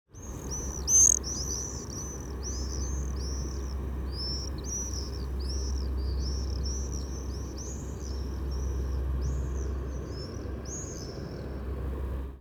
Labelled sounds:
Common Swift (Apus apus)
- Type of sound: call, flight call
- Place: Carrickmacross, Monaghan, County Monaghan, Ireland
- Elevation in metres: 40
- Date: 2022-07-15 21:00